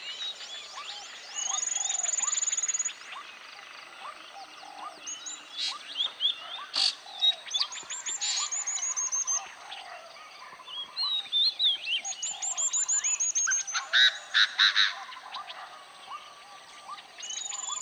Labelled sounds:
Indochinese Bush Lark (Mirafra erythrocephala)
- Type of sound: song
- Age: adult
- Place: eBird hotspot: Baan Maka Nature Lodge, Kaeng Krachan, Thailand
- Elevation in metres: 130
- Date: 2023-02-11 08:39
- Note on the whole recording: Abandoned farmland scrub near the resort. The recording to my opinion shows four variations of the trilling type of song. See XC 88225 from Cambodia and others